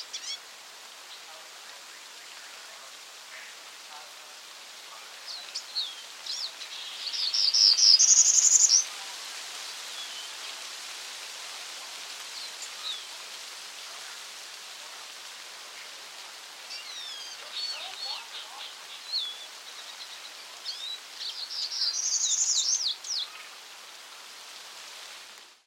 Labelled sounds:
Tropical Parula (Setophaga pitiayumi)
- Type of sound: song